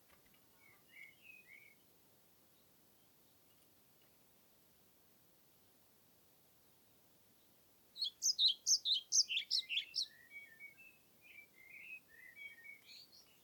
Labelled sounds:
European Pied Flycatcher (Ficedula hypoleuca)
- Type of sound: song